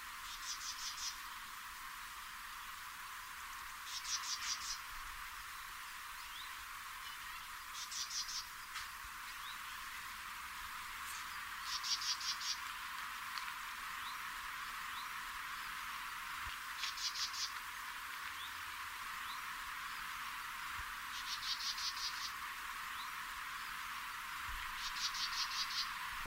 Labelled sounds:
Great Tit (Parus major)
- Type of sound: call